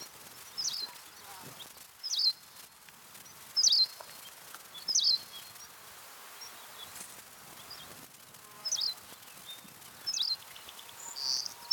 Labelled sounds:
Berthelot's Pipit (Anthus berthelotii)
- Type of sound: call, flight call, song
- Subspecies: berthelotii
- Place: Teno (near Buenavista del Norte), Santa Cruz de Tenerife, Canarias, Spain
- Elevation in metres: 750
- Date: 2017-04-11 12:58